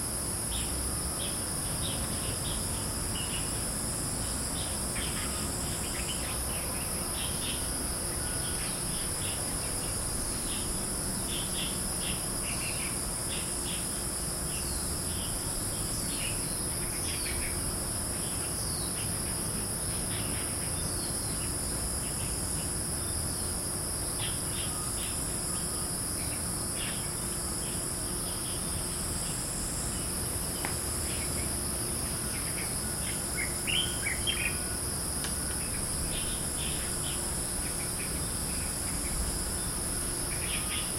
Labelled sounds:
Light-vented Bulbul (Pycnonotus sinensis)
- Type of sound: call, song
- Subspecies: formosae
- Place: Jiji Township, Nantou County, Taiwan Province, Taiwan
- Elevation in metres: 260
- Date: 2017-08-09 06:17